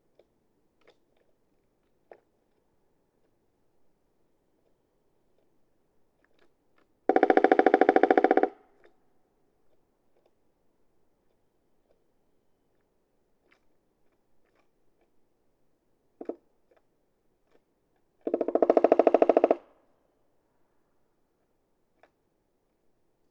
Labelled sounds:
Eurasian Three-toed Woodpecker (Picoides tridactylus)
- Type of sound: drumming